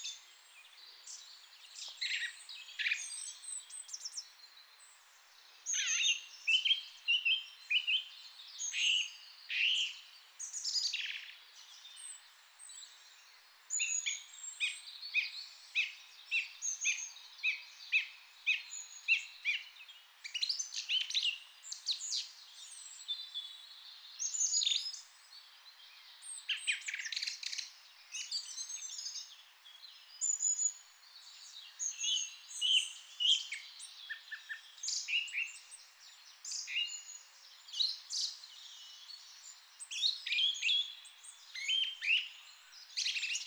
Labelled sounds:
Song Thrush (Turdus philomelos)
- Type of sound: song